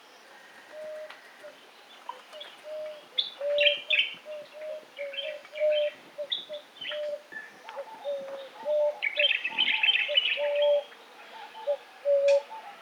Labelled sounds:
Blue-spotted Wood Dove (Turtur afer)
- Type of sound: song
- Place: Bolola, Cacheu, Guinea-Bissau
- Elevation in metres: 10
- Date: 2020-01-21 07:30